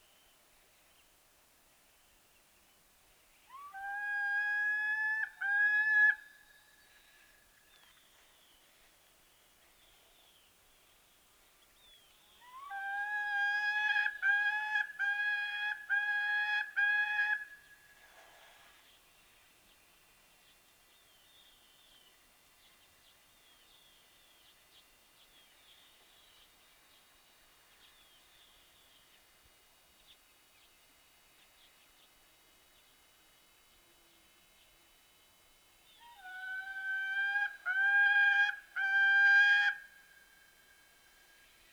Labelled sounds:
Gyrfalcon (Falco rusticolus)
- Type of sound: call